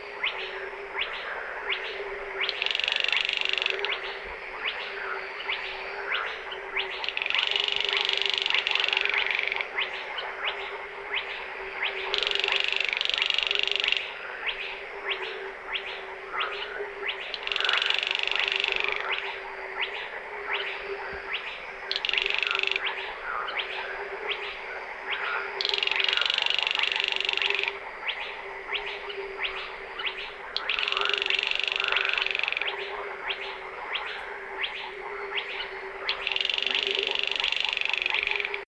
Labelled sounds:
Baillon's Crake (Zapornia pusilla)
- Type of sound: song